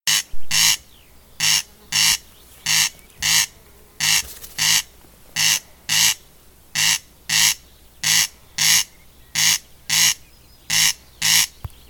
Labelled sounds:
Corn Crake (Crex crex)
- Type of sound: call, song
- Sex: male
- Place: Vysoké Tatry, Poprad, Prešovský kraj, Slovakia
- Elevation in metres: 1100
- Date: 2019-06-14 20:40